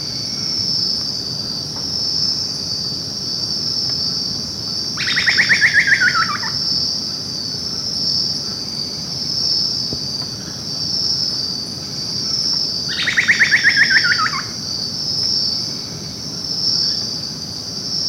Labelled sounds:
Amazonian Barred Woodcreeper (Dendrocolaptes certhia)